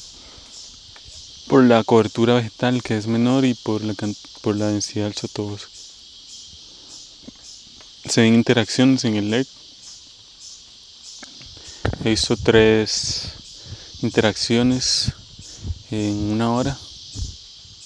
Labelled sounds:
Long-billed Hermit (Phaethornis longirostris)
- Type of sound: song